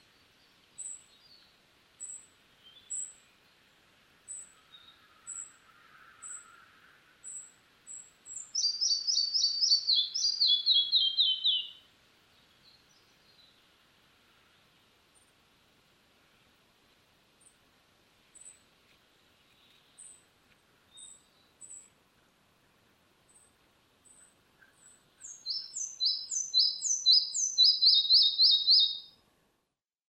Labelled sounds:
Red-breasted Flycatcher (Ficedula parva)
- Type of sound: song